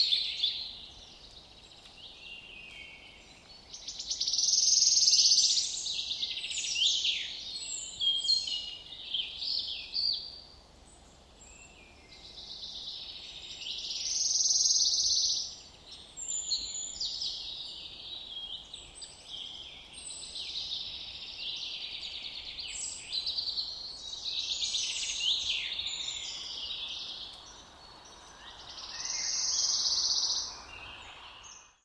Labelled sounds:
Wood Warbler (Phylloscopus sibilatrix)
- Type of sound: song